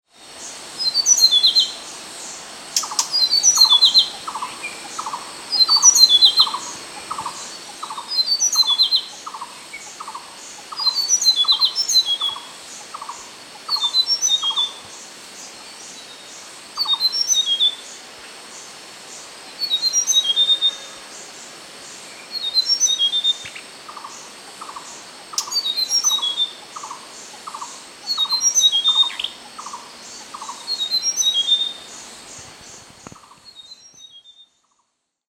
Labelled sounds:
Hill Blue Flycatcher (Cyornis whitei)
- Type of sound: song
- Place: China-
- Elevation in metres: 1000
- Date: 2008-06-01 16:15